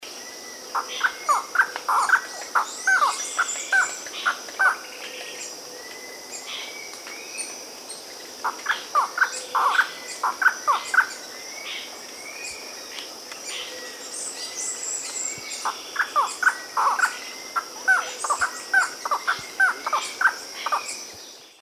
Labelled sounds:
Manu Antbird (Cercomacra manu)
- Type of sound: duet, song
- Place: Cristalino Jungle Lodge, MT, Brazil
- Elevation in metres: 250
- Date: 2001-10-31 06:00
- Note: In bamboo at edge of terra firme forest